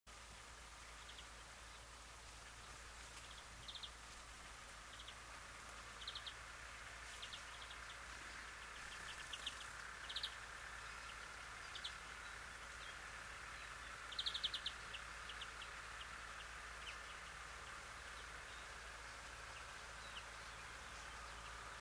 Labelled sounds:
European Greenfinch (Chloris chloris)
- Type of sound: flight call
- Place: arroyo algarbe, hinojos, huelva, andalucía, Spain
- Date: 2015-12-02
- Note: El ecosistema consiste en un cauce de un arroyo seco rodeado por un mosaico de ecosistemas muy diversos. Gran parte de la vegetación riparia ha sido eliminada por los agricultores pero todavía existena lgunas zonas con enormes álamos, tarays y carrizo. Más allá una mezcla de eriales, pinares, bosques de quercíneas, viñedos y alguna granja. Fruto de la sobreexplotación agraria los acuíferos están agotados por lo cual el arroyo madre actualmente va seco, pero ahy un pequeño cauce que sí lleva algo del preciado líquido y que está densamente rodeado de zarzas, álamos, etc. Ahí oculté una de mis grabadoras para rcoger el sonido de cualquier pájaro que pasara por allí